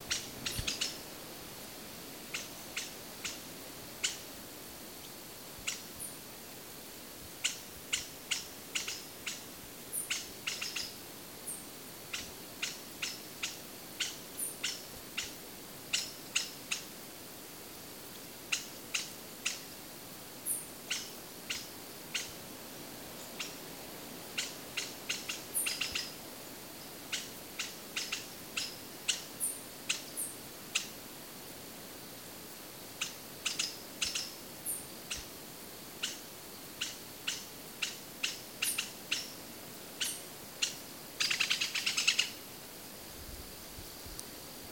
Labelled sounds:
Saffron Toucanet (Pteroglossus bailloni)
- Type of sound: call
- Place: Doutor Pedrinho, Santa Catarina, Brazil
- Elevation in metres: 600
- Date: 2018-07-07 14:30